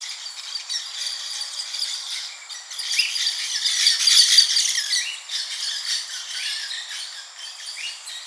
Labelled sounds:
Rose-faced Parrot (Pyrilia pulchra)
- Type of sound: call, flight call
- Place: Playa de Oro, Esmeraldas Province, Ecuador
- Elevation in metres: 160
- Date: 2012-03-23 8:33
- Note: calls of a flock flying past, different recording